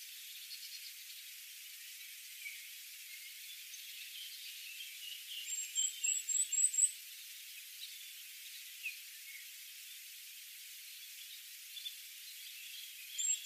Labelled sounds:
Common Firecrest (Regulus ignicapilla)